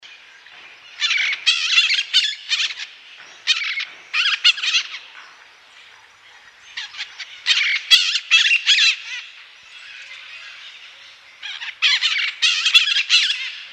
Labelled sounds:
White-eyed Parakeet (Psittacara leucophthalmus)
- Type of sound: call
- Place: Vargem Grande - Teresópolis - RJ, Brazil
- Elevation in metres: 900
- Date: 2007-11-16 10:20